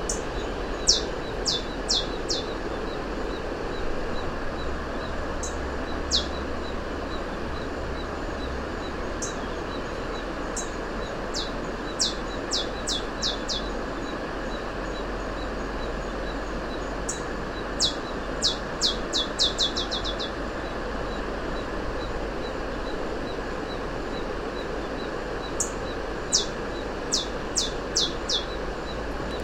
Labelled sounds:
Olive Sparrow (Arremonops rufivirgatus)
- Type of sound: song